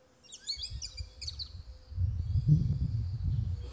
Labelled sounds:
Carib Grackle (Quiscalus lugubris)
- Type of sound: song
- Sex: male
- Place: Koolbaai, Sint Maarten, Netherlands
- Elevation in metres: 20
- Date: 2013-02-11 07:15
- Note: Recording a minute or so before XC215468. Single male calling, then song distantly by another